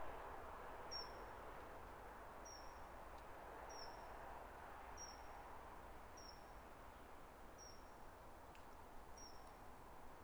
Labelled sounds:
Dunnock (Prunella modularis)
- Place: Arrondissement de Verdun (near Beaumont-en-Verdunois), Meuse, Grand Est, France
- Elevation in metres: 260
- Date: 2022-12-21 09:30
- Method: in the hand